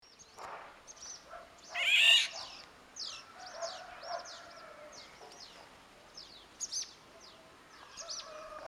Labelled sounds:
Eurasian Golden Oriole (Oriolus oriolus)
- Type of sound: call
- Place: Toky, Pidvolochys'kyi district, Ternopil's'ka oblast, Ukraine
- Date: 2017-07-05 07:29